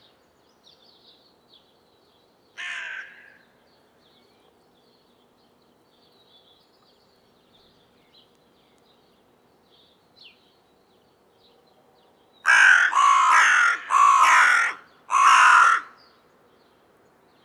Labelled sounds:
Hooded Crow (Corvus cornix)
- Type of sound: alarm call